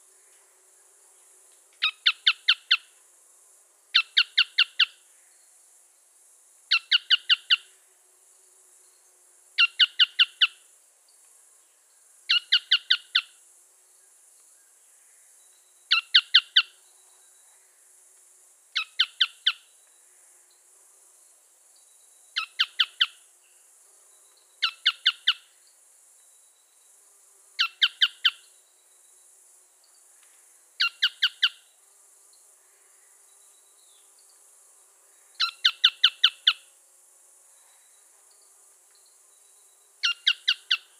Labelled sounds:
Bolivian Tapaculo (Scytalopus bolivianus)
- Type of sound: call